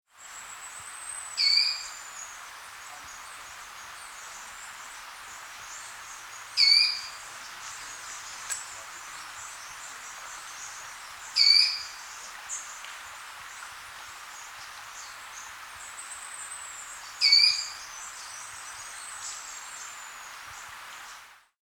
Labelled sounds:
Brown-banded Antpitta (Grallaria milleri)
- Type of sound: call
- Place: R.N. Rio Blanco, Caldas, Colombia
- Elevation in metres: 2600
- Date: 2009-12-29 09:00